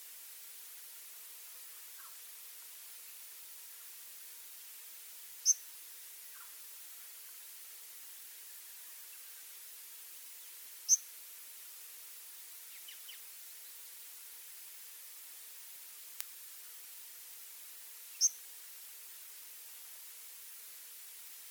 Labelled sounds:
Crowned Slaty Flycatcher (Griseotyrannus aurantioatrocristatus)
- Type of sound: call